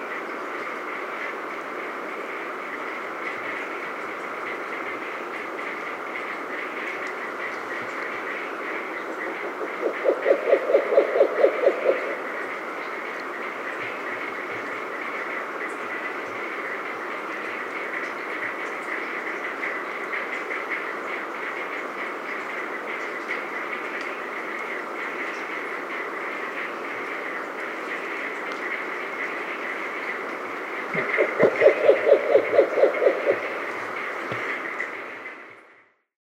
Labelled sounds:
Rufous-legged Owl (Strix rufipes)
- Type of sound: song